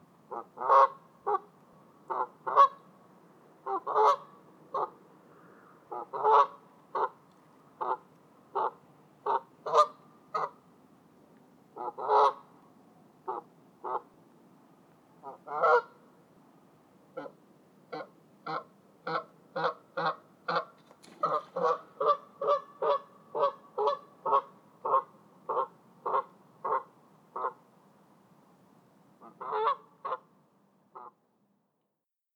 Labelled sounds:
Canada Goose (Branta canadensis)
- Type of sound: call